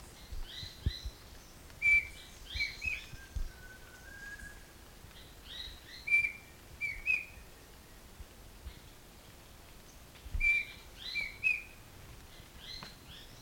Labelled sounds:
Brown-banded Antpitta (Grallaria milleri)
- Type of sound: song